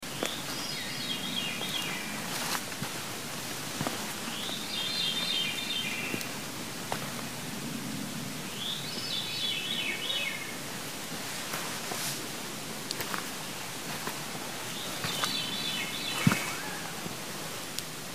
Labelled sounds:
Veery (Catharus fuscescens)
- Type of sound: song
- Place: Near Spence Field Shelter, Swain County, Tennessee, United States
- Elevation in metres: 1500
- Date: 2015-06-04 21:00